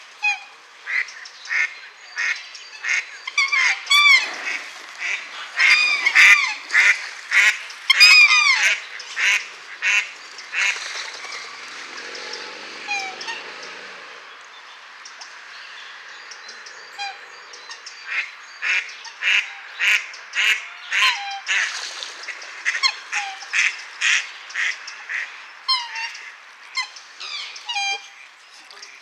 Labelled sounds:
Black Swan (Cygnus atratus)
- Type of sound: alarm call, call, song
- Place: La Celle-les-Bordes, Yvelines, Île-de-France, France
- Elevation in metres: 130
- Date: 2020-01-25 13:00